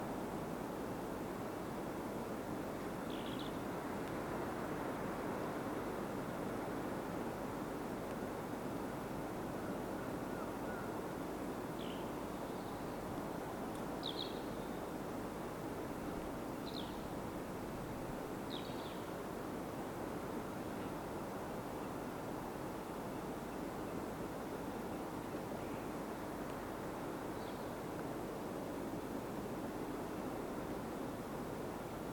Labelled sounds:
Eurasian Skylark (Alauda arvensis)
- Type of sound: flight call, nocturnal flight call
- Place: Filey, North Yorkshire, United Kingdom
- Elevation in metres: 50
- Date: 2021-10-07 03:40